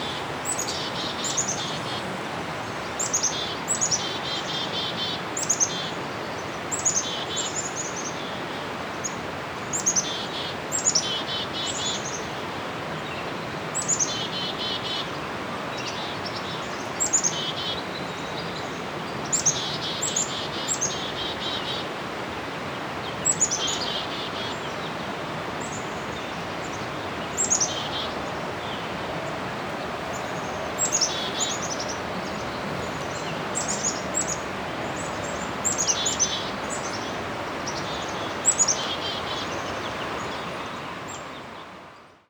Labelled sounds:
Black-capped Chickadee (Poecile atricapillus)
- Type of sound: call